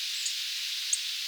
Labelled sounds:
Little Bunting (Emberiza pusilla)
- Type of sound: call
- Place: Baikal Ringing Station, Tankhoy, Irkutsk, Russian Federation
- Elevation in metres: 440
- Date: 2018-05-19 06:14